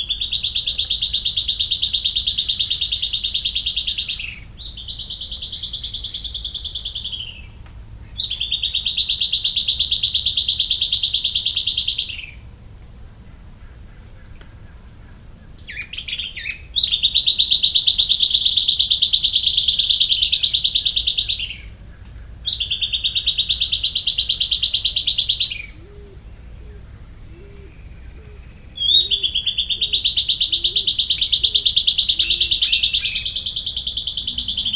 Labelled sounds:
Silvered Antbird (Sclateria naevia)
- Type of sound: song